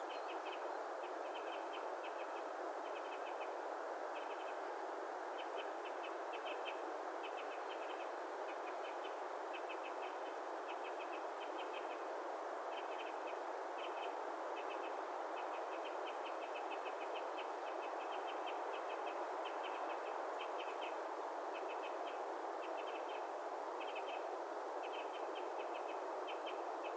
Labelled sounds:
Red Crossbill (Loxia curvirostra)
- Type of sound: call